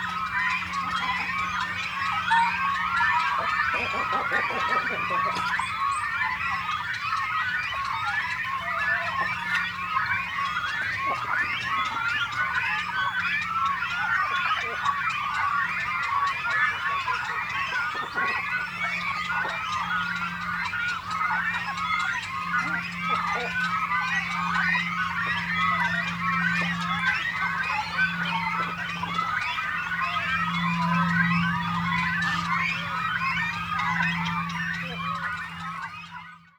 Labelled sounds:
Great Cormorant (Phalacrocorax carbo)